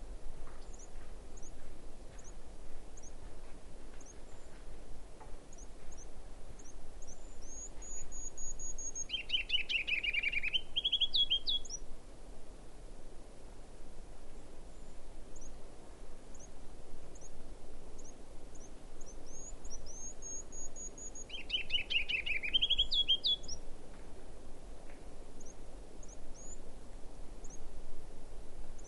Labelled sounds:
Ruby-crowned Kinglet (Corthylio calendula)
- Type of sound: song